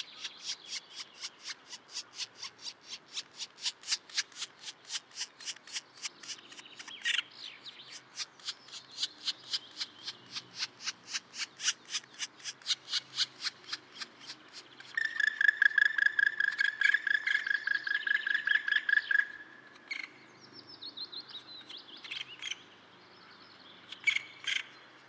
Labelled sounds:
Black Woodpecker (Dryocopus martius)